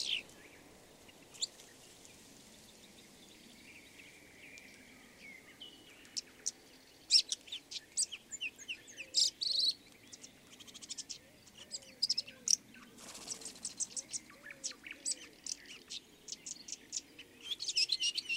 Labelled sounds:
Red-backed Shrike (Lanius collurio)